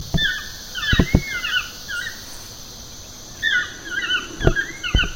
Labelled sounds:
Yellow-throated Toucan (Ramphastos ambiguus)
- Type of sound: call
- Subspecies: swainsonii
- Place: Reserva Buenaventura (western access track), Piñas, El Oro, Ecuador
- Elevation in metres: 420
- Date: 2020-02-10 17:11